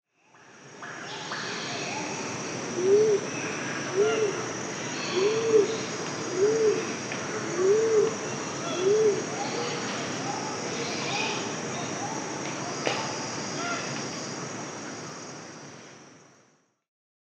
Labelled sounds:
Pink-spotted Fruit Dove (Ptilinopus perlatus)
- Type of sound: song
- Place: near Malagufuk, Klasow Valley, Sorong, Papua Barat, Indonesia
- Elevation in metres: 100
- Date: 2019-08-18 07:00